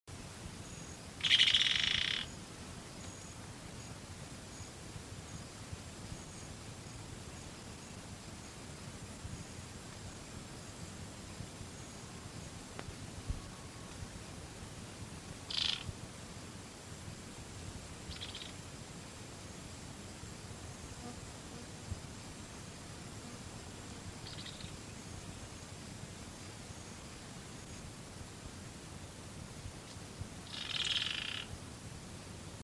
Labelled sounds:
Rufous-crowned Elaenia (Elaenia ruficeps)
- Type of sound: song
- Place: San Carlos del Rio Negro, Amazonas, Venezuela
- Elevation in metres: 119
- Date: 1985-04-22
- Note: bushy thicket on white sand